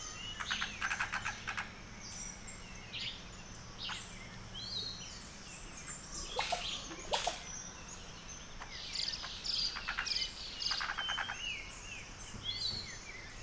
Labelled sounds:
Chestnut-headed Oropendola (Psarocolius wagleri)